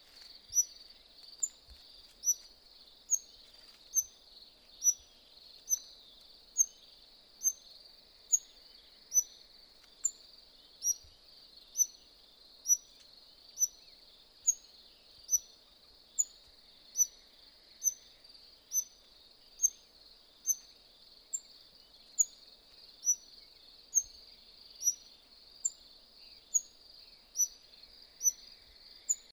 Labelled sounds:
Blue-throated Mountaingem (Lampornis clemenciae)
- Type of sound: song